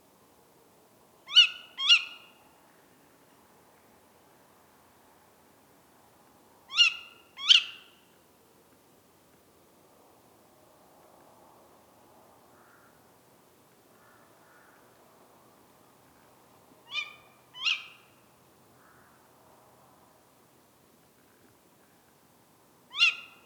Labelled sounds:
Tawny Owl (Strix aluco)
- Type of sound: call